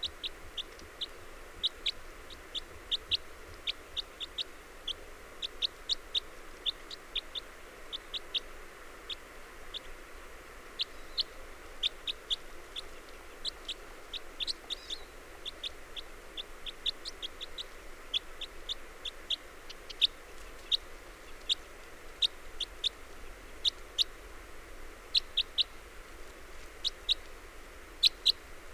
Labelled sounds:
Red Crossbill (Loxia curvirostra)